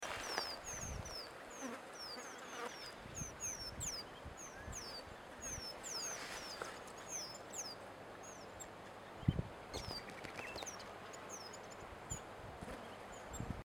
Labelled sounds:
Chestnut-rumped Thornbill (Acanthiza uropygialis)
- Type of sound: call
- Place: Wyperfeld National Park (near Big Desert), Victoria, Australia
- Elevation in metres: 70
- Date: 2012-03-20 12:00
- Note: A flock of birds moving through some trees